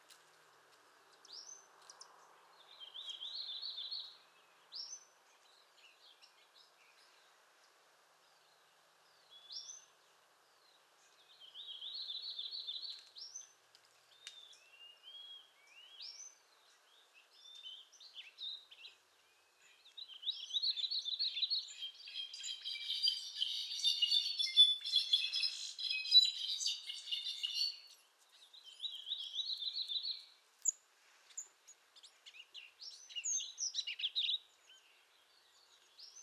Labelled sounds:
Brown-backed Solitaire (Myadestes occidentalis)
- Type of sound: song